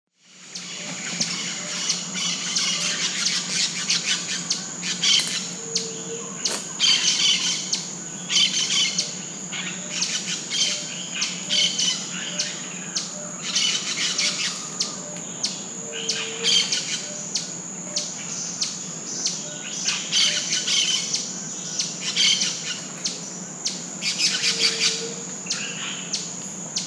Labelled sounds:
Green-throated Mango (Anthracothorax viridigula)
- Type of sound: call
- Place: Ilha Marchantaria, Rio Solimoes, Amazonas, Brazil
- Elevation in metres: 10
- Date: 2017-09-20 08:00
- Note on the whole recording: Natural vocalizations from a large dark hummingbird in subcanopy (about 8m up) of young island woodland. Later seen foraging on flowers about 2-3m up in flooded understory. ID not confirmed, but comparing to other recordings, it seems to fit